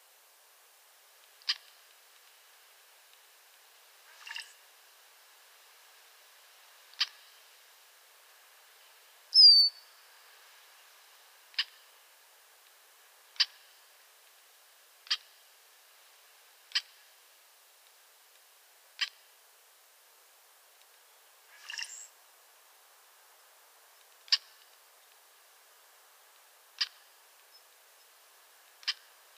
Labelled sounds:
Brewer's Blackbird (Euphagus cyanocephalus)